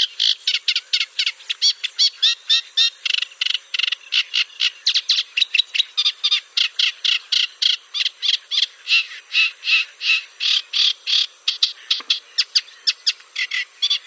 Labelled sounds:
African Reed Warbler (Acrocephalus baeticatus)
- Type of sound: song